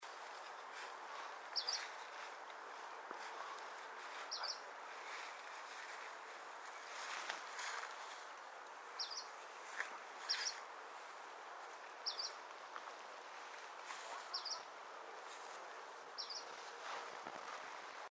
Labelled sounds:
Hume's Leaf Warbler (Phylloscopus humei)
- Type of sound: call
- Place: Gmina Czarnków (near Czarnków), Powiat czarnkowsko-trzcianecki, Wielkopolskie, Poland
- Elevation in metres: 40
- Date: 2020-12-19 08:00